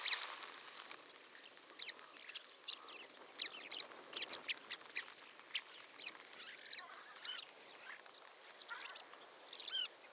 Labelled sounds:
Blyth's Pipit (Anthus godlewskii)
- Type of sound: flight call
- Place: Ögiy, Ulziit, Arkhangai, Mongolia
- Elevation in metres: 1300
- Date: 2022-09-09 08:00